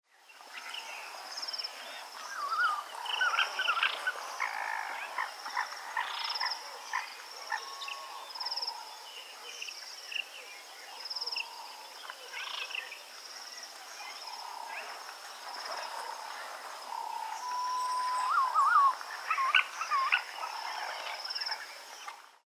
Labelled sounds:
African Green Pigeon (Treron calvus)
- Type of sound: call, song
- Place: Lake Mburo National Park, Kiruhura, Western Region, Uganda
- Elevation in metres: 1300
- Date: 2015-02-22 17:45
- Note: Flock of 8 individuals in a large tree. Habitat: accacia savanna